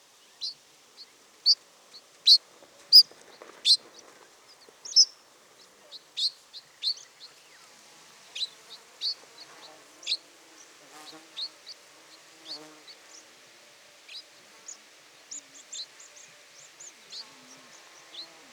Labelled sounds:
Common Reed Bunting (Emberiza schoeniclus)
- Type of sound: call
- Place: Zereg, Khovd, Mongolia
- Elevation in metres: 1100
- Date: 2022-09-04 08:30